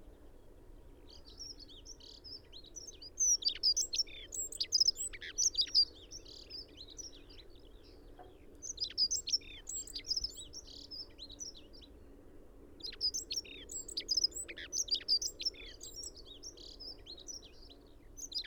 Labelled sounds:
Dunnock (Prunella modularis)
- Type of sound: song